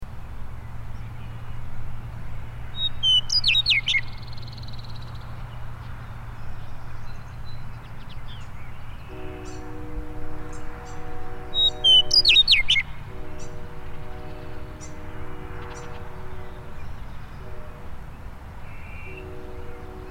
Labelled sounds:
Western Meadowlark (Sturnella neglecta)
- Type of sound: song
- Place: Bobolink Trail, Boulder, Boulder County, Colorado, United States
- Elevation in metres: 1600
- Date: 2014-05-17 07:30